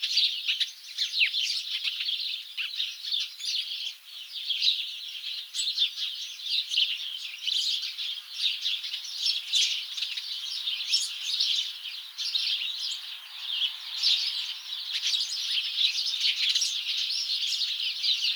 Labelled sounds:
House Sparrow (Passer domesticus)